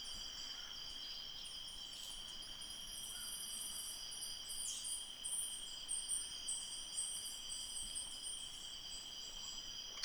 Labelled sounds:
White-bibbed Manakin (Corapipo leucorrhoa)
- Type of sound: lekking